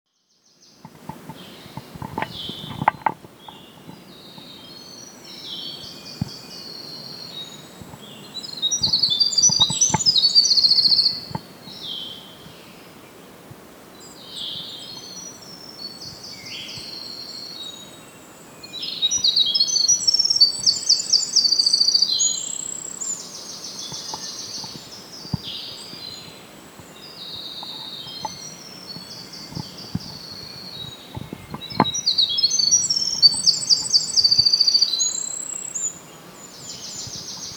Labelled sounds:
Winter Wren (Troglodytes hiemalis)
- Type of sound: song
- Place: Mud Creek Ln, United States
- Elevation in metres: 1400
- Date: 2019-06-27 09:00